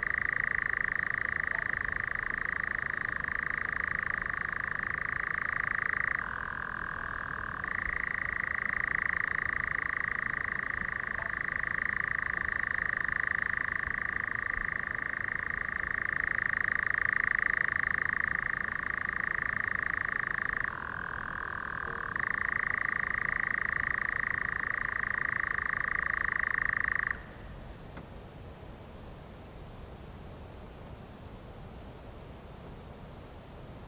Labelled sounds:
European Nightjar (Caprimulgus europaeus)
- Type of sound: song